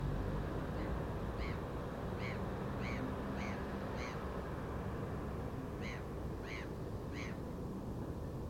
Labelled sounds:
Black-headed Gull (Chroicocephalus ridibundus)
- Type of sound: nocturnal flight call
- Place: Arrondissement de Caen (near Feuguerolles-Bully), Calvados, Normandie, France
- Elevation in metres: 60
- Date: 2021-10-08 21:59